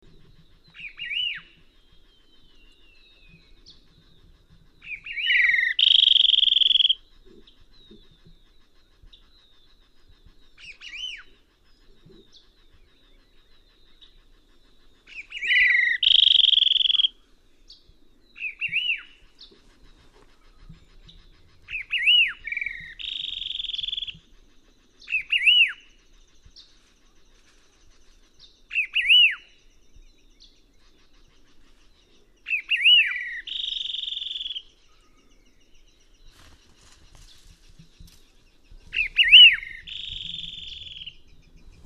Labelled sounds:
Striped Laughingthrush (Trochalopteron virgatum)
- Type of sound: song
- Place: Khonoma Village, Nagaland, India
- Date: 2005-12-25